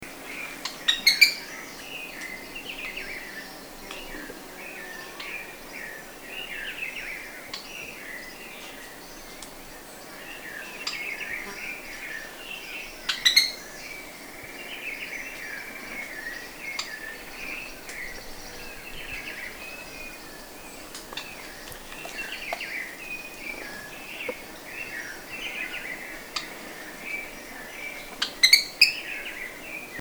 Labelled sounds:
Buff-breasted Tody-Tyrant (Hemitriccus mirandae)
- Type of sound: canto
- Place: Parque das Trilhas, Guaramiranga-CE, Ceará, Brazil
- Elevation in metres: 880
- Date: 2016-02-25 09:50
- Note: habitat:Mata Úmida; recorder:Sony PCM-M10; microphone:Sennheiser ME-066; volume setting:7.; weather:Nublado